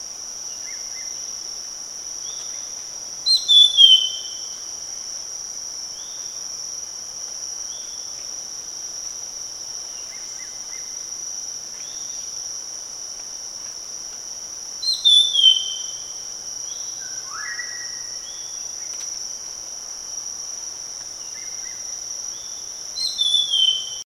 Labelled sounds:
Malayan Black-capped Babbler (Pellorneum nigrocapitatum)
- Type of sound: song